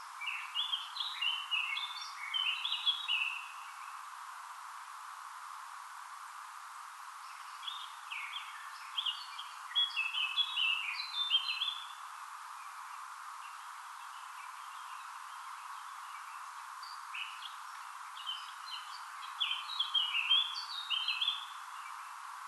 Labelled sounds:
Eurasian Blackcap (Sylvia atricapilla)
- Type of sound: song